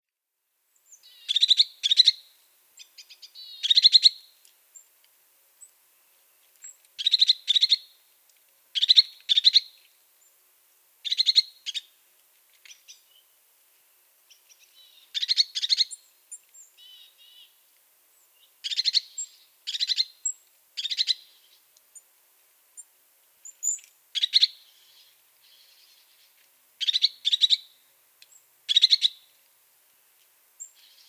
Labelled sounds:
European Crested Tit (Lophophanes cristatus)
- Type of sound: call
- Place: Løten, Hedmark, Norway
- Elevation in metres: 220
- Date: 2014-01-05 15:00